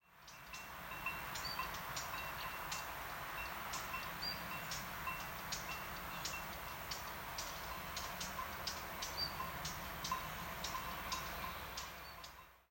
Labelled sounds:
Common Chiffchaff (Phylloscopus collybita)
- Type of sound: call
- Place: Gemeinde Koblach (near Koblach), Feldkirch, Vorarlberg, Austria
- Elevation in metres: 420
- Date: 2022-08-21 08:00
- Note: semiopen, lots of willow trees and willow bushes, reed high pitched call ... ? Thanks for your comments